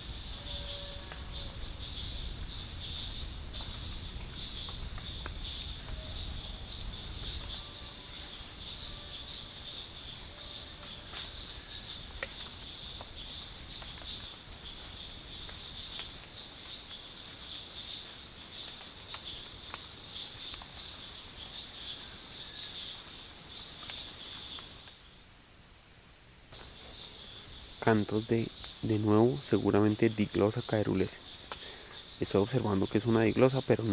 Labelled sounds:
Bluish Flowerpiercer (Diglossa caerulescens)